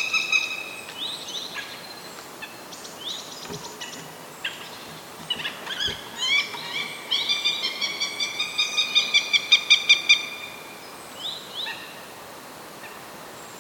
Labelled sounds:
Northern Goshawk (Accipiter gentilis)